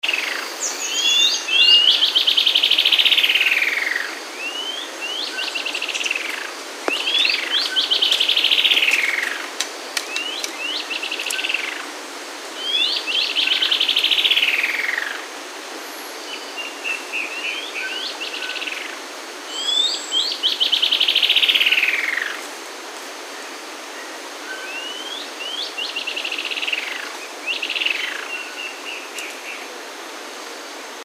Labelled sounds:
Bluish-slate Antshrike (Thamnomanes schistogynus)
- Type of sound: song
- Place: Ramal do Noca, Rio Branco, Acre, Brazil
- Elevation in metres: 200
- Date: 2015-07-16 07:43
- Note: In disturbed tall forest with dense understorey of mature bamboo